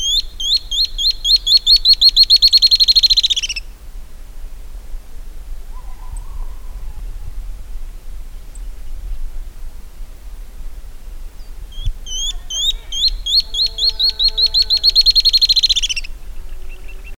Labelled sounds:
Vilcabamba Thistletail (Asthenes vilcabambae)
- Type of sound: song